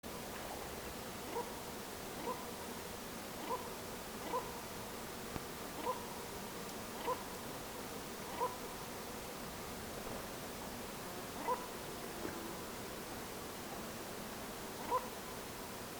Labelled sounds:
Baikal Teal (Sibirionetta formosa)
- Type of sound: song
- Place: Momskiy Natsional'nyy Ulus, Sakha Republic, Russian Federation
- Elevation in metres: 500
- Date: 2021-06-12 23:00